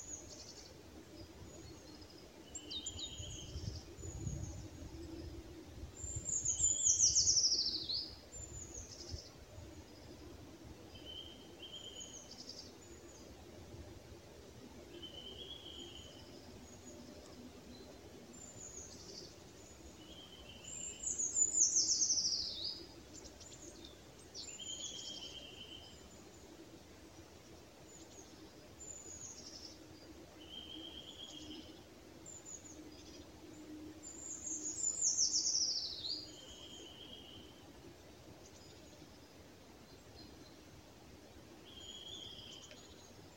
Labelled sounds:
Eurasian Treecreeper (Certhia familiaris)
- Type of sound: song